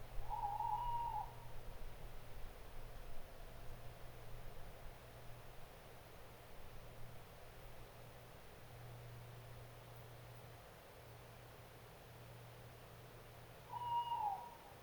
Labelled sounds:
Tawny Owl (Strix aluco)